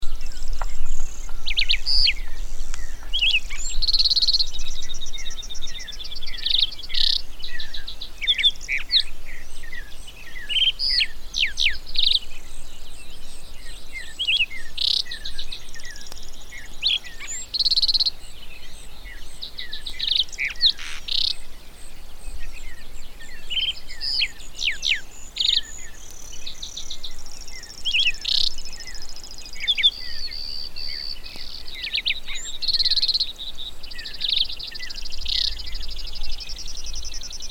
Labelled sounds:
Lark Sparrow (Chondestes grammacus)
- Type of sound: song
- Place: Plateau N of Paradox Valley, Montrose County, Colorado, United States
- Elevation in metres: 1900
- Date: 2014-05-23 05:20
- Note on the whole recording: Dawn song sequence by bird perched in pinyon nestled within large stand of sagebrush